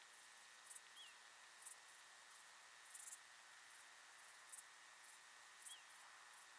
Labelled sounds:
Little Ringed Plover (Charadrius dubius)
- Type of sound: nocturnal flight call
- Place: Saint-Pavace, Sarthe, Pays de la Loire, France
- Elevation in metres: 50
- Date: 2022-07-22 04:00